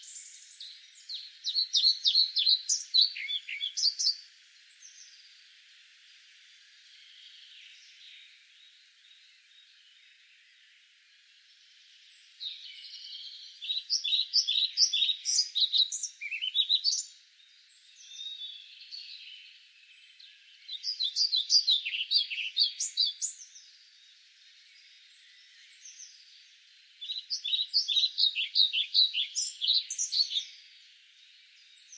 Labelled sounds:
European Pied Flycatcher (Ficedula hypoleuca)
- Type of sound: song